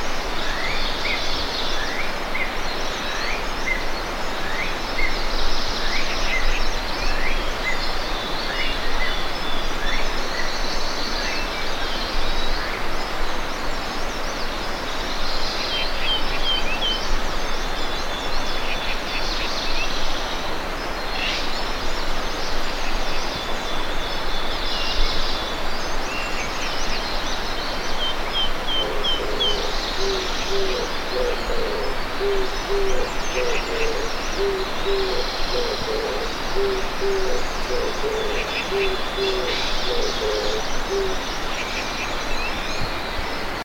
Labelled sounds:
Oriental Turtle Dove (Streptopelia orientalis)
- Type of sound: song